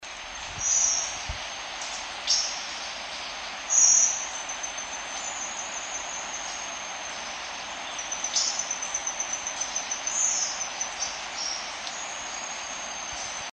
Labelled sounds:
Olive-green Tanager (Orthogonys chloricterus)
- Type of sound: call
- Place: Reserva Ecológica de Guapiaçu, RJ, Brazil
- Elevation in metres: 70
- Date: 2008-05-22 13:15